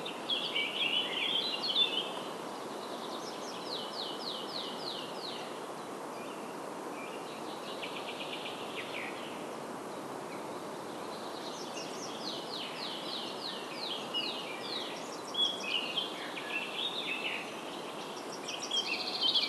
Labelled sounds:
Song Thrush (Turdus philomelos)
- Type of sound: song